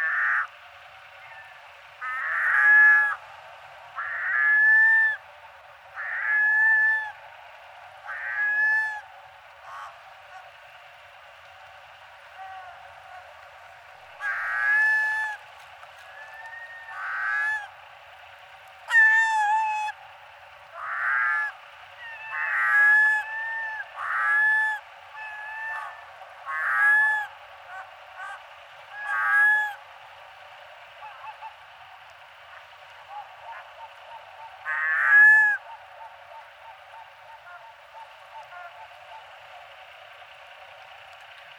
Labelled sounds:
American Herring Gull (Larus smithsonianus)
- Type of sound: call